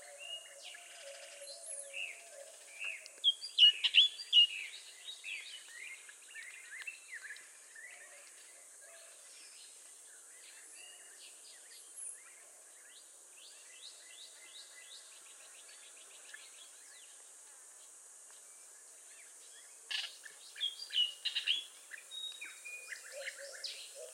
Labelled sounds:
Streak-backed Oriole (Icterus pustulatus)